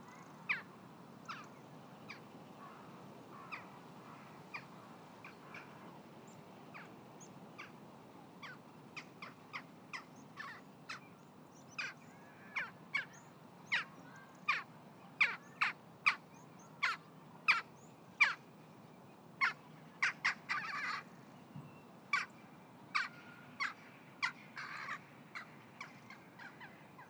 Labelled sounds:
Western Jackdaw (Coloeus monedula)
- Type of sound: flight call
- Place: Kerlouan, France
- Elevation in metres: 10
- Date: 2023-12-14 13:00